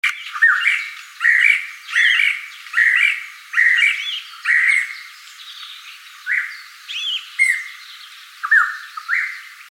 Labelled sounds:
Rusty-cheeked Scimitar Babbler (Erythrogenys erythrogenys)
- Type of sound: song
- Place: Doi Pha Hom Pok, Thailand
- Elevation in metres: 1200
- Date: 2016-12-05 09:30